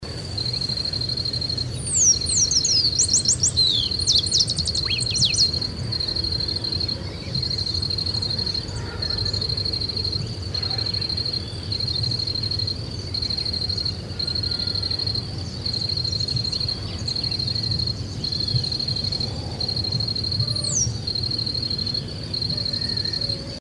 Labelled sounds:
Shiny Cowbird (Molothrus bonariensis)
- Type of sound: call, song
- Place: Salta: Vaqueros, 12 km N Salta, Argentina
- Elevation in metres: 1200
- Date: 2000-01-24 07:50
- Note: Not seen. P. Coopmans id. Tape ref. A 202-207